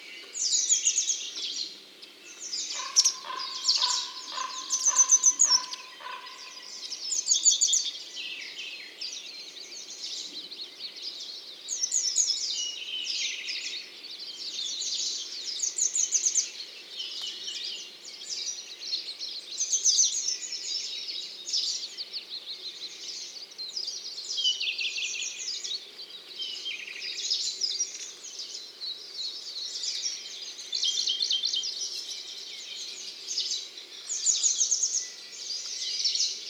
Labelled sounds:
Grey Wagtail (Motacilla cinerea)
- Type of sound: song
- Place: Road to Teplie Ozera, Irkutsk Oblast, Russian Federation
- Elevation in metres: 480
- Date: 2019-06-20 05:00